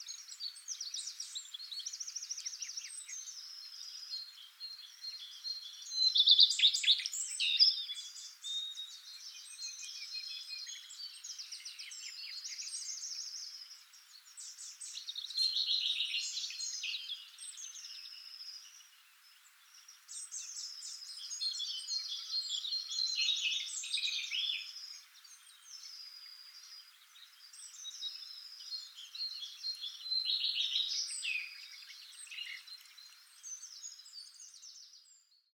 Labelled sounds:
Common Redstart (Phoenicurus phoenicurus)
- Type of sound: song